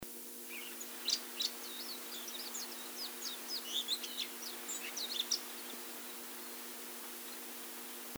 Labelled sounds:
Kauai Amakihi (Chlorodrepanis stejnegeri)
- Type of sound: song
- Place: Alaka'i Swamp trail, Kaua'i, Hawaii, United States
- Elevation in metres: 1230
- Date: 2000-12-27 13:15
- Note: Natural song from a bird about 12m up in cedar trees. Note mimicry of Zosterops japonicus